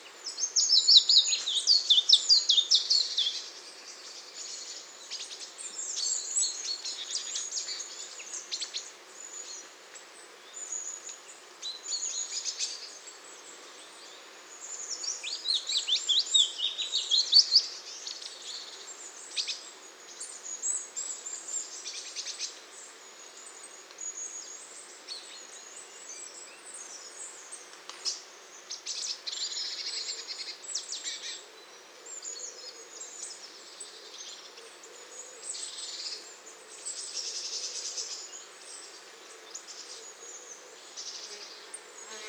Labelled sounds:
Willow Warbler (Phylloscopus trochilus)
- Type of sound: song
- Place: Gambaiseuil, Yvelines, Île-de-France, France
- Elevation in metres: 150
- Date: 2020-07-19 07:00